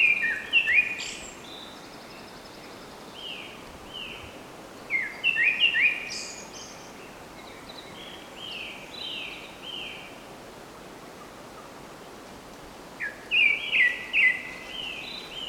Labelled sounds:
Grey-backed Thrush (Turdus hortulorum)
- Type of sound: song